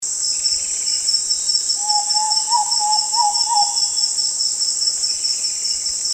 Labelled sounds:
Spotted Antpitta (Hylopezus macularius)
- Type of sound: song
- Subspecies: dilutus
- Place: ExploNapo, Peru
- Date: 2010-10-04
- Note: after playback Admin note: Moved from ssp diversus to ssp dilutus per IOC 3.3. updates ("H. m. diversus (Zimmer, JT, 1934) synonymized with H. m. dilutus (Hellmayr, 1910) by Carneiro et al 2012. dilutus has priority.")